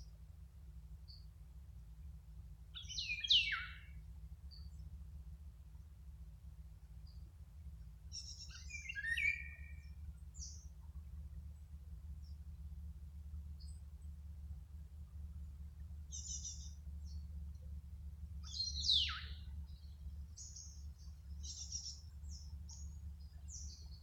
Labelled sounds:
Eurasian Golden Oriole (Oriolus oriolus)
- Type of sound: song